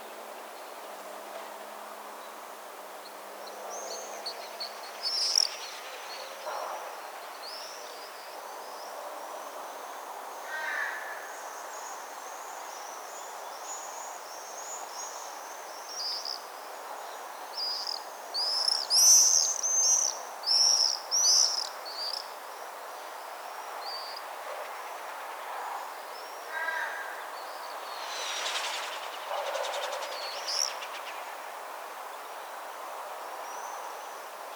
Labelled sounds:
Common Swift (Apus apus)
- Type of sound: call